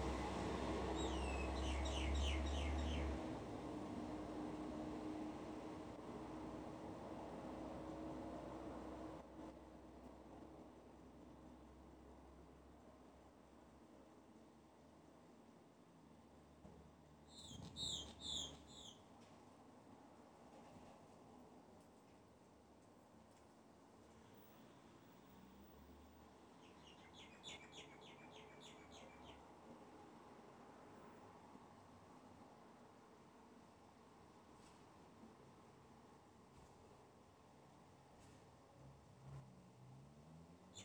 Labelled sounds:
Common Myna (Acridotheres tristis)
- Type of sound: song